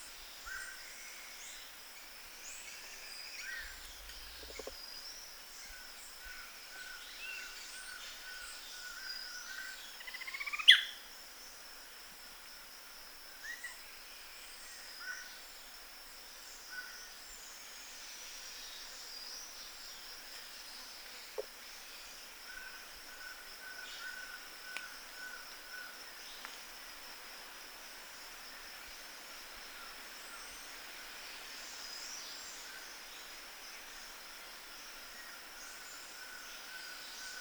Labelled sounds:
Greyish Mourner (Rhytipterna simplex)
- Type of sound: canto